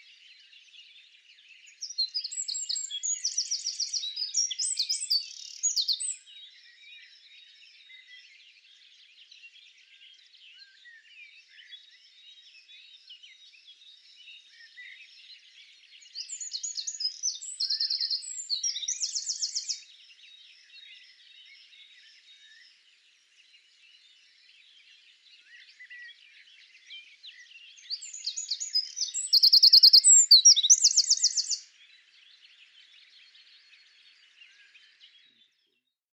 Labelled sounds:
Eurasian Wren (Troglodytes troglodytes)
- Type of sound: song